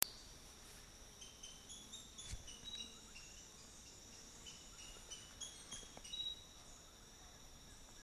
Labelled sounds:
Scale-crested Pygmy Tyrant (Lophotriccus pileatus)
- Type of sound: song
- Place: Santa Cecilia, Serrania de San Lucas, Colombia
- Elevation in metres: 1550
- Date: 2010-01-08 14:00
- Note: In a mixed species flock